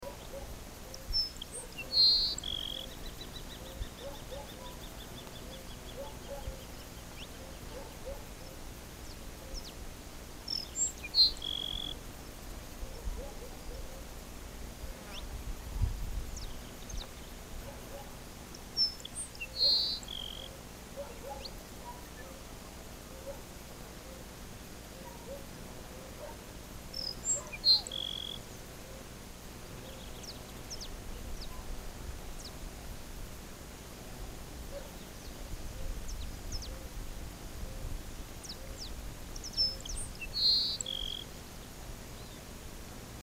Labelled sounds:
Grassland Sparrow (Ammodramus humeralis)
- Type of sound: song
- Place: São José da Barra, MG, Brazil
- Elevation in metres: 762